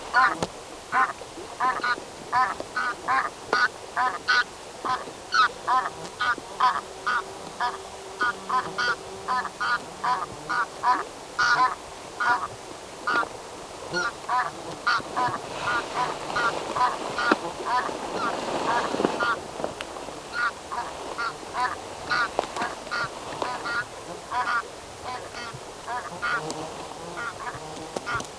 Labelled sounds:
Pink-footed Goose (Anser brachyrhynchus)
- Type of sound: flight call
- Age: adult
- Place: Eastern Region, Iceland
- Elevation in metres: 440
- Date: 2018-08-02 09:00